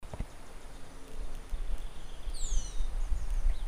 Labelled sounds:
Rose-throated Becard (Pachyramphus aglaiae)
- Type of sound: call
- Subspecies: albiventris
- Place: De Anza Trail--Tumacacori NHP, United States
- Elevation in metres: 1000
- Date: 2017-08-05 12:00